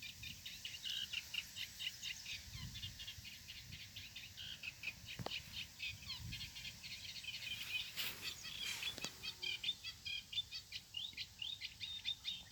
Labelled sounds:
Eurasian Reed Warbler (Acrocephalus scirpaceus)